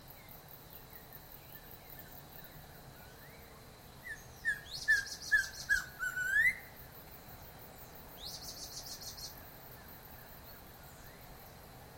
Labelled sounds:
Watkins's Antpitta (Grallaria watkinsi)
- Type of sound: song
- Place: San Antonio road, Catacocha, Loja, Ecuador
- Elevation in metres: 1470
- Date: 2011-05-30 9:15
- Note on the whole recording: After playback. Distance to mic. 5m, both members of (presumed) pair seen; singing bird on ground, non-singing bird 2m off ground in tree